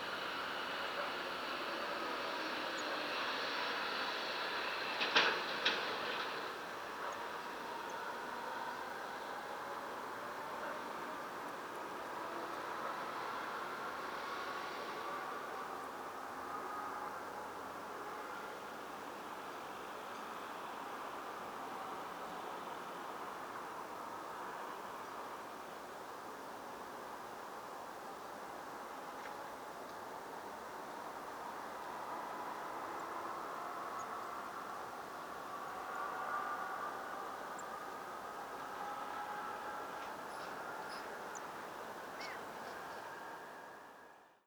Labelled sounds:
Little Bittern (Ixobrychus minutus)
- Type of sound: nocturnal flight call